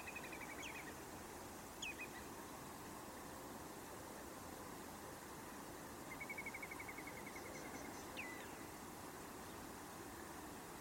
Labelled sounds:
Common Redshank (Tringa totanus)
- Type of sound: call
- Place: PN Ria Formosa--Quinta do Lago--Salinas, Portugal
- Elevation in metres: 0
- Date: 2022-08-26 06:38